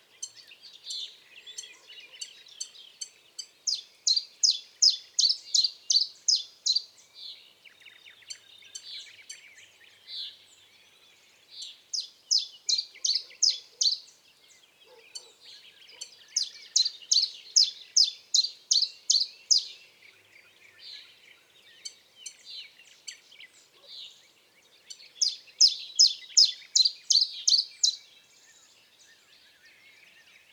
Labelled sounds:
Common Chiffchaff (Phylloscopus collybita)
- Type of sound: song